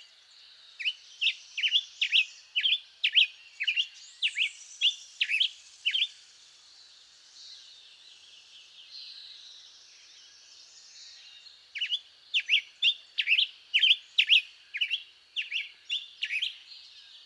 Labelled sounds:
Hepatic Tanager (Piranga hepatica)
- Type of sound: song